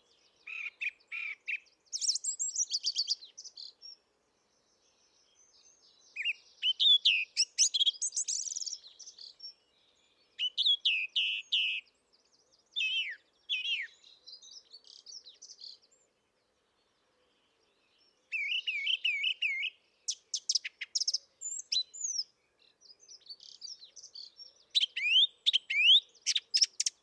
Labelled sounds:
Song Thrush (Turdus philomelos)